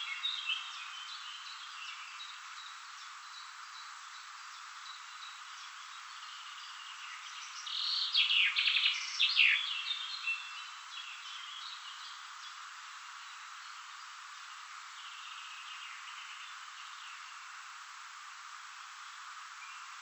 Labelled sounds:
Common Chaffinch (Fringilla coelebs)
- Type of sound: song